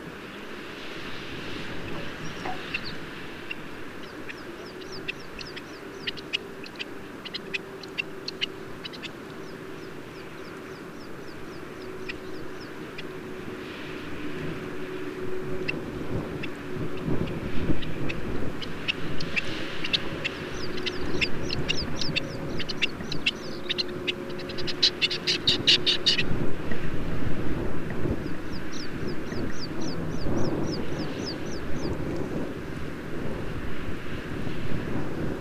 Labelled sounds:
Rock Partridge (Alectoris graeca)
- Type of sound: calls / song